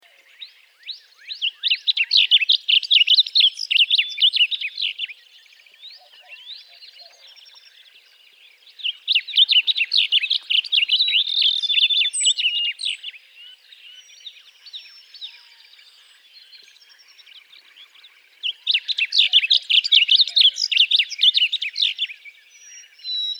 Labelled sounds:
Blue Grosbeak (Passerina caerulea)
- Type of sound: dawn song
- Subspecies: interfusa
- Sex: male
- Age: adult
- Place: Leslie Canyon National Wildlife Refuge, Cochise County, Arizona, United States
- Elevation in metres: 1400
- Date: 2020-07-04 04:59
- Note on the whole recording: 2 m up on top of a mesquite in mesquite grassland; exposed perch; interval shortened at 0:25, probably the same bird